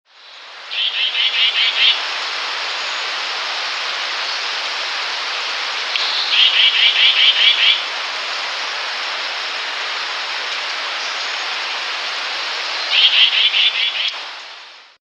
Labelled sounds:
Mangrove Vireo (Vireo pallens)
- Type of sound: call
- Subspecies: nicoyensis
- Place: Tarcoles River mouth mangrove, Costa Rica
- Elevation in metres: 20
- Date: 2017-03-13 11:30